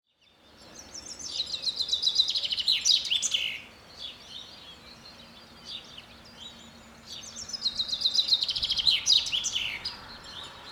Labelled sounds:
Common Chaffinch (Fringilla coelebs)
- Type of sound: song
- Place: Cordes-sur-Ciel, Tarn, Occitanie, France
- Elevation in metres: 280
- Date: 2022-04-08 11:25
- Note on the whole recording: High-pass filtered. fr2 + stereo clippy em272 xlr